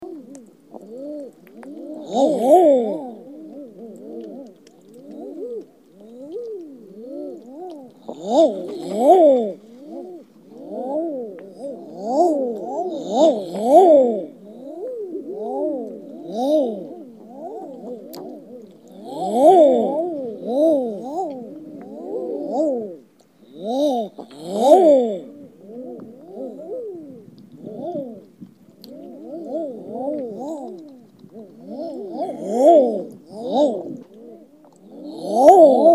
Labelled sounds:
Common Eider (Somateria mollissima)
- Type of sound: call, song
- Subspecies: borealis
- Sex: female, male
- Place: Longyearbyen, Svalbard, Norway
- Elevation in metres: 0
- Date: 2016-06-01 22:20
- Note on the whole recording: Not all are borealis. Recordings made at a nesting site